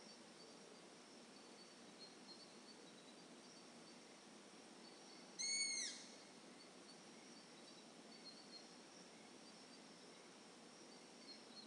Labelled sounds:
Striped Owl (Asio clamator)
- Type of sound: song